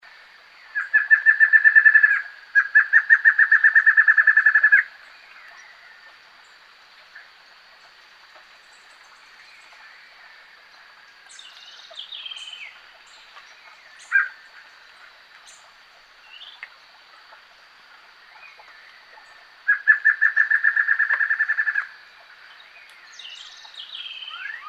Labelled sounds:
Lined Antshrike (Thamnophilus tenuepunctatus)
- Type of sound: song
- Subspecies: berlepschi
- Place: Afluente, San Martin, Peru
- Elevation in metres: 1400
- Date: 2011-01-03